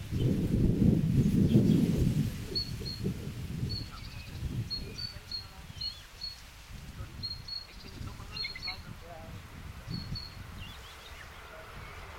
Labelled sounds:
Blyth's Reed Warbler (Acrocephalus dumetorum)